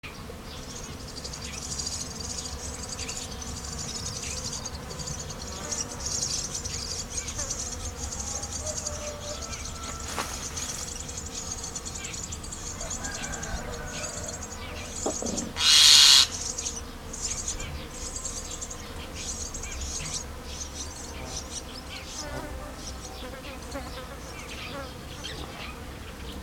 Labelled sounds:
Red-billed Starling (Spodiopsar sericeus)
- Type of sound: begging call, call
- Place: Khasan, Khasanskiy rayon, Primorskiy kray, Russian Federation
- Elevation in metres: 30
- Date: 2016-07-09 08:30